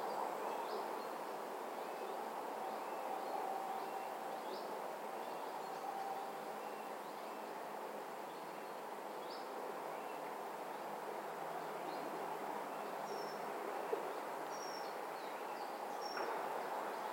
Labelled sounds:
Eurasian Blackcap (Sylvia atricapilla)